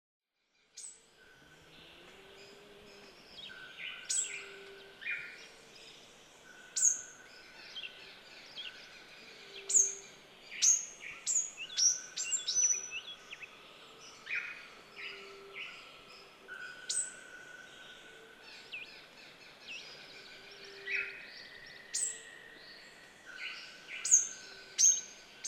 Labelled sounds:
White-rimmed Warbler (Myiothlypis leucoblephara)
- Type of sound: song
- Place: Salesópolis, São Paulo, Brazil
- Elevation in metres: 1100
- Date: 2016-11-07 07:00